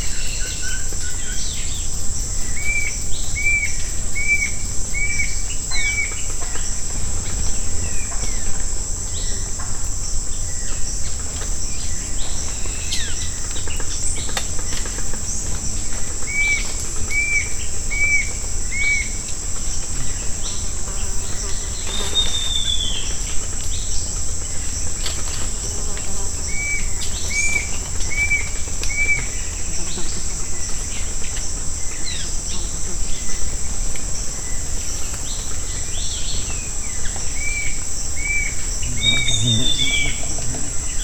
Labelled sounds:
Sclater's Antwren (Myrmotherula sclateri)
- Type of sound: song